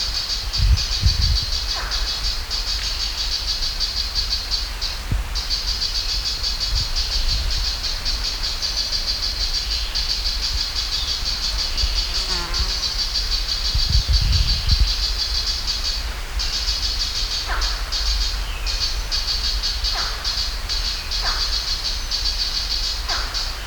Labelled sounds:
Olive Sunbird (Cyanomitra olivacea)
- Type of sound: alarm call